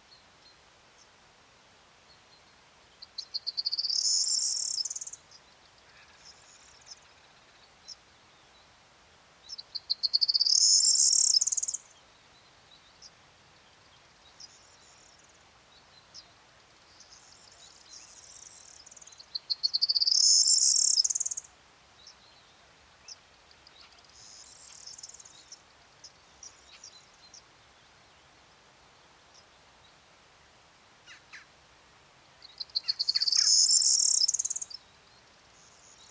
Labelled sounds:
Corn Bunting (Emberiza calandra)
- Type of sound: song